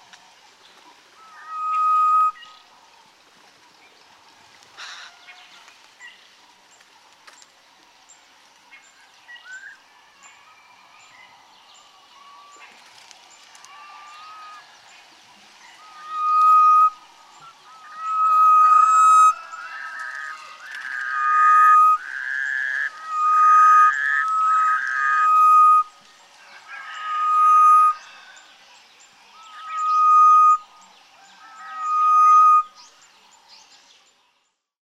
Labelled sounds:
Grey-headed Bushshrike (Malaconotus blanchoti)